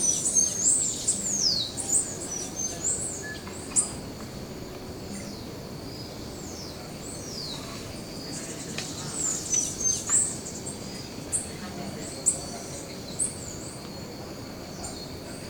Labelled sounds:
Bananaquit (Coereba flaveola)
- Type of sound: song